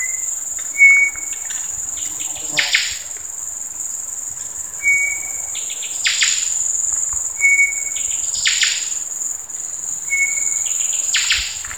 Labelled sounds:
Maroon-breasted Philentoma (Philentoma velata)
- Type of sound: call, song
- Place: Johor (near Mersing), Johor, Malaysia
- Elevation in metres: 0
- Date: 2017-08-19 12:33